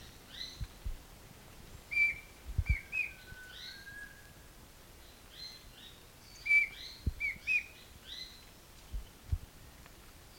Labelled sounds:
Brown-banded Antpitta (Grallaria milleri)
- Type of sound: song